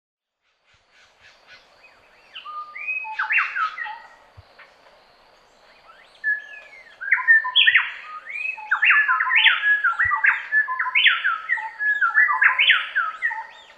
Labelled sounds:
Whiskered Wren (Pheugopedius mystacalis)
- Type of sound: song
- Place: Cerro Montalban, Carabobo, Venezuela
- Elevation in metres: 1600
- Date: 2007-07-26